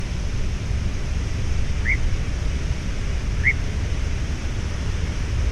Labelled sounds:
European Nightjar (Caprimulgus europaeus)
- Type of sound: nocturnal flight call
- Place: Nationalparkzentrum Wattenmeer (near Cuxhaven), Niedersachsen, Germany
- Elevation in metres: 10
- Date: 2023-05-31 01:30